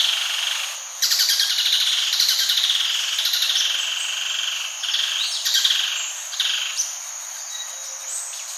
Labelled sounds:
Plain Softtail (Thripophaga fusciceps)
- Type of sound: song
- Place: Centro de Investigación y Conservación de Río Los Amigos (CICRA), Peru
- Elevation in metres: 260
- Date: 2018-08-08 09:00